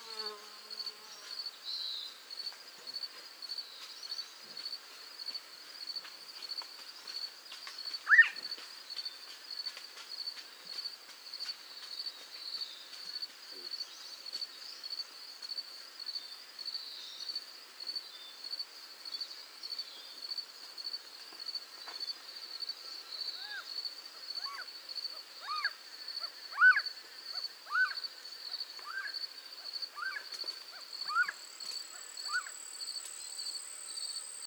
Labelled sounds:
Elegant Quail (Callipepla douglasii)